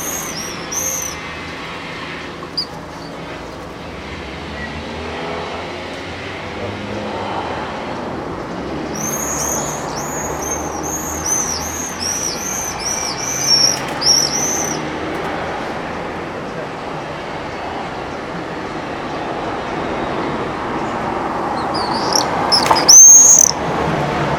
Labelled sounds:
Common Swift (Apus apus)
- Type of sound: call